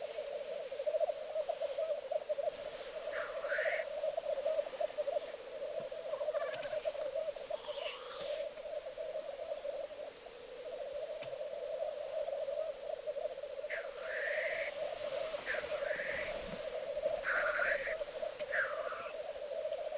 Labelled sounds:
Black Grouse (Lyrurus tetrix)
- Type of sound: lekking